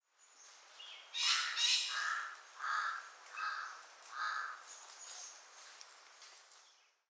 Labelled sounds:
Eastern Jungle Crow (Corvus levaillantii)
- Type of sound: call
- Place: Chidiya Tapu, South Andaman, Andaman and Nicobar Islands, India
- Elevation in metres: 60
- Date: 2022-12-11 11:00